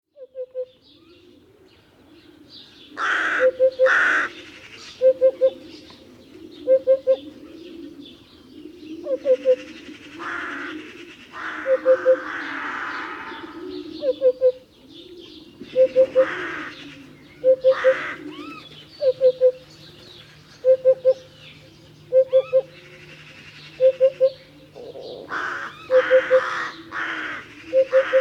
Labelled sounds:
Hooded Crow (Corvus cornix)
- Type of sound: song
- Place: Doğubeyazıt, Ağrı Province, Turkey
- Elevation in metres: 1600
- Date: 2007-05-27 06:00